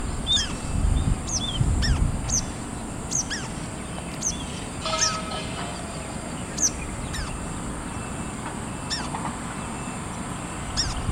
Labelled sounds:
White-browed Crake (Poliolimnas cinereus)
- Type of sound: call
- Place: Turut Track, Kranji Marshes, Singapore
- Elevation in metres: 10
- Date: 2020-12-26 09:30